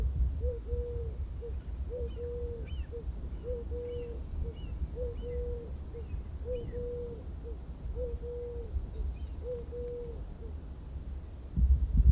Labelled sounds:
Eurasian Collared Dove (Streptopelia decaocto)
- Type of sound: song
- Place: Minde, Bergen, Vestland, Norway
- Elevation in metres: 50
- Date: 2021-04-25 07:00